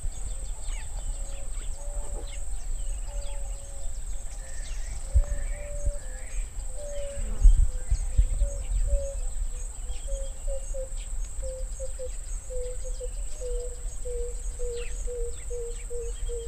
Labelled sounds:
Black-billed Wood Dove (Turtur abyssinicus)
- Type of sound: song